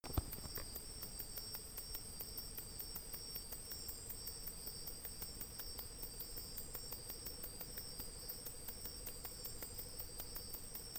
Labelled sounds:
Marbled Frogmouth (Podargus ocellatus)
- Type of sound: call
- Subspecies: marmoratus
- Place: Kutini-Payamu (Iron Range) National Park (near Lockhart), Cook Shire, Queensland, Australia
- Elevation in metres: 70
- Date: 2021-12-15 22:00